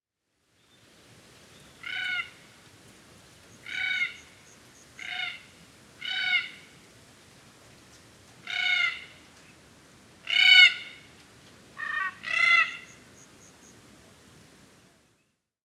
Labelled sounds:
Red-tailed Black Cockatoo (Calyptorhynchus banksii)
- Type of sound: flight call
- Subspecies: banksii
- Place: Twelve Mile Lagoon, Lakefield National Park, Queensland, Australia
- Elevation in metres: 50
- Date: 2018-09-04 17:30